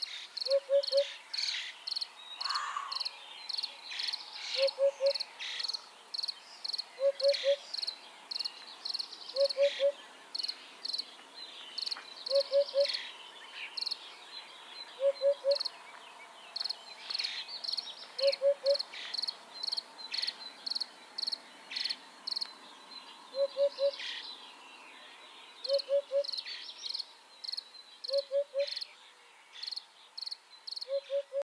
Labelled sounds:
Eurasian Hoopoe (Upupa epops)